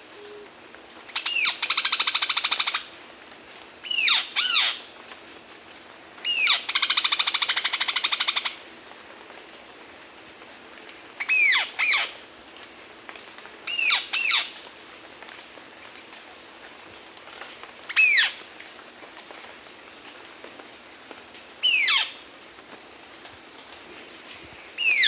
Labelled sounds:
East Amazonian Fire-eye (Pyriglena leuconota)